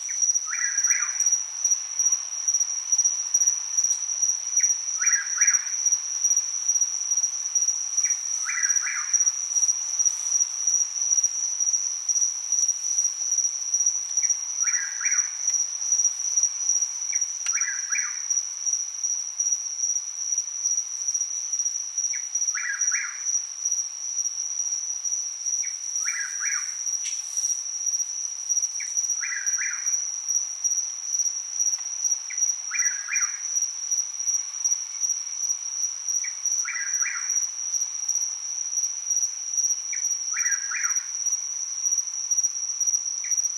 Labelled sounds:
Chuck-will's-widow (Antrostomus carolinensis)
- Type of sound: song
- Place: Indian River Shores, A1A, Indian River County, Florida, United States
- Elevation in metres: 0
- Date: 2017-03-12 00:30
- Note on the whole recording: I've heard a bird in this location every year for over 15 years